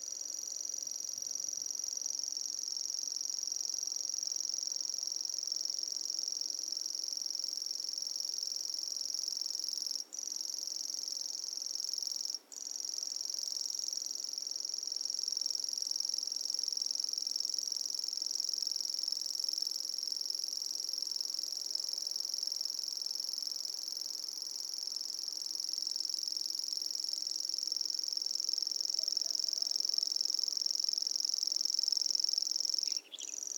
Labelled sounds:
Common Grasshopper Warbler (Locustella naevia)
- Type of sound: song